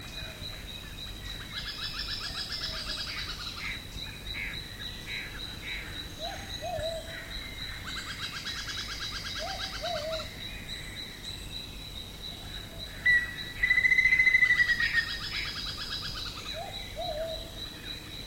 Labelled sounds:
Rufous-tailed Foliage-gleaner (Anabacerthia ruficaudata)
- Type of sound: song
- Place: Rio Ipiri-Santa Elena confluence (Altamachi), Cochabamba Department, Bolivia
- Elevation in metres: 780
- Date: 2004-09-25 06:20